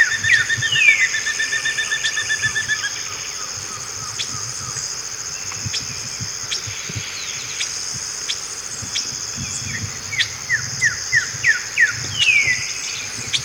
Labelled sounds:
Spot-breasted Woodpecker (Colaptes punctigula)
- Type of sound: call